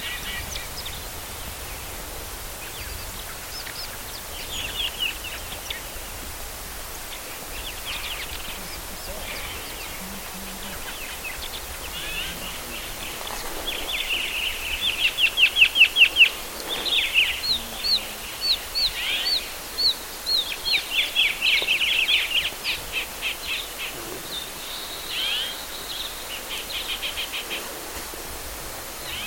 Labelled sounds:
Red-fronted Rosefinch (Carpodacus puniceus)
- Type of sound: call, song
- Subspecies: longirostris
- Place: Kanda Shan Pass, Qinghai, China
- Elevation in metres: 4300
- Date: 2014-07-07 08:00